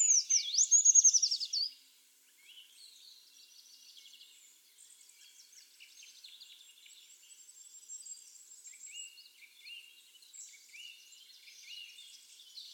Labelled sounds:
Eurasian Treecreeper (Certhia familiaris)
- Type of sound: song